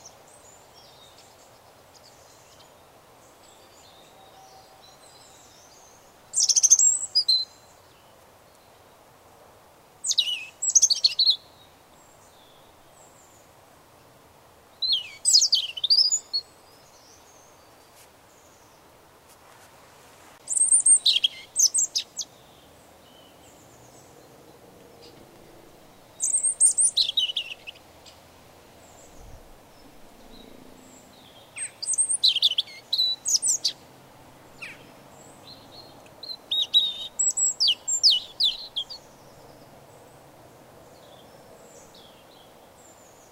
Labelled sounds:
European Robin (Erithacus rubecula)
- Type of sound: song